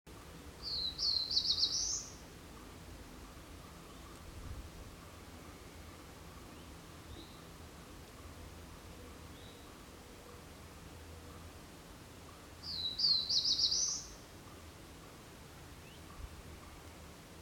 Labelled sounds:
Black-throated Blue Warbler (Setophaga caerulescens)
- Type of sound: song
- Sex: male
- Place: Grater Woods Conservation Area, Merrimack, Hillsborough County, New Hampshire, United States
- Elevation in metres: 90
- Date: 2018-05-14 17:30
- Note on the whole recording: Male sitting low in a stand of young trees, allowed me to stand underneath him while he sang. Followed me down the path for a ways. Habitat was mixed forest bordering wetland and open water